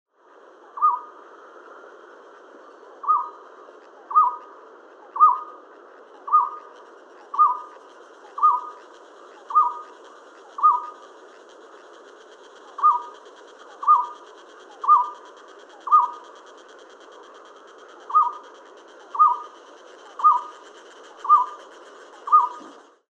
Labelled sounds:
Golden-throated Barbet (Psilopogon franklinii)